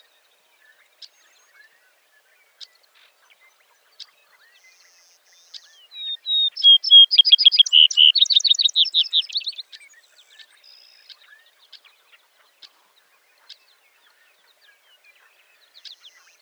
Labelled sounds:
Vesper Sparrow (Pooecetes gramineus)
- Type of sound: song